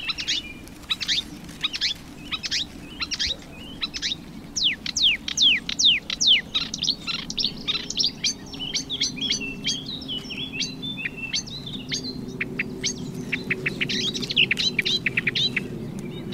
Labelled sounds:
Marsh Warbler (Acrocephalus palustris)
- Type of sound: song